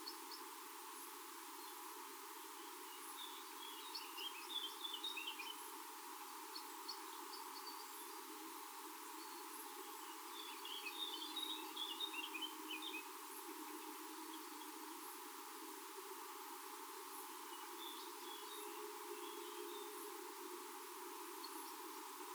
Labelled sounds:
Common Blackbird (Turdus merula)